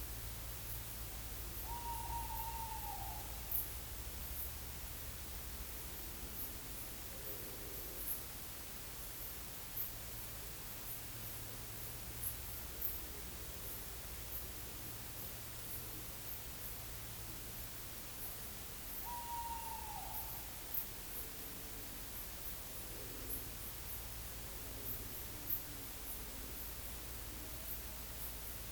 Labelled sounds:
Tawny Owl (Strix aluco)
- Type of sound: song